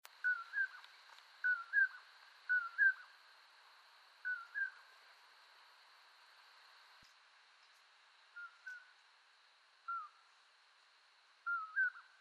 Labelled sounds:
Common Poorwill (Phalaenoptilus nuttallii)
- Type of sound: song
- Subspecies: nuttallii
- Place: Kingston Canyon, Toiyabe Range, Nevada, United States
- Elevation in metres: 2100
- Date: 2018-06-06 20:53